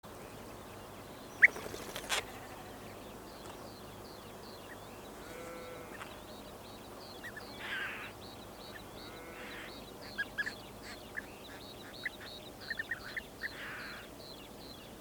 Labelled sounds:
European Roller (Coracias garrulus)
- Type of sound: flight call
- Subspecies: semenowi
- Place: Jizzakh District, Jizzakh Province, Uzbekistan
- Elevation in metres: 300
- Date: 2014-05-07 04:30